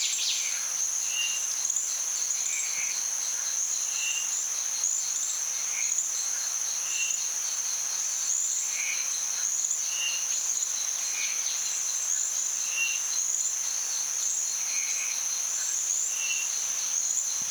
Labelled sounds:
Dark Batis (Batis crypta)
- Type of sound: song